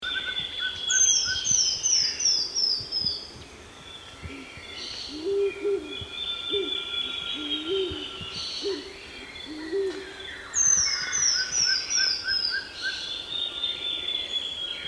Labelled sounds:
White-eyed Stipplethroat (Epinecrophylla leucophthalma)
- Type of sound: song
- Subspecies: sordida
- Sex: male
- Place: Parauapebas, State of Pará, Brazil
- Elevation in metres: 200
- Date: 2019-09-30 07:00